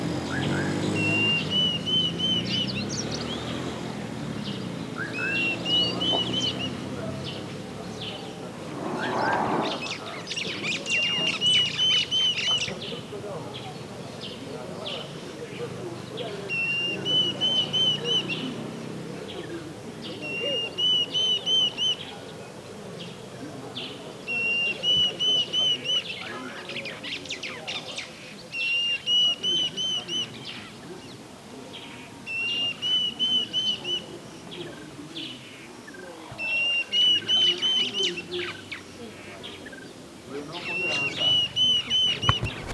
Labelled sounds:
Diederik Cuckoo (Chrysococcyx caprius)
- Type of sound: song
- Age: adult
- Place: Gwassi South (near Magunga), Gwassi, Homa Bay County, Kenya
- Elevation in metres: 1200
- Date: 2023-06-02 07:00